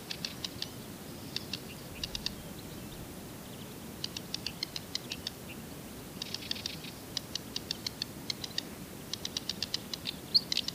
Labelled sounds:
Black Redstart (Phoenicurus ochruros)